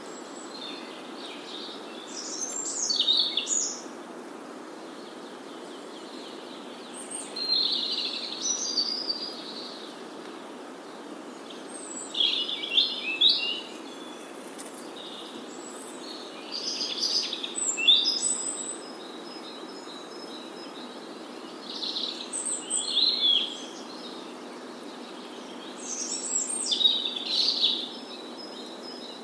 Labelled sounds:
European Robin (Erithacus rubecula)
- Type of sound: song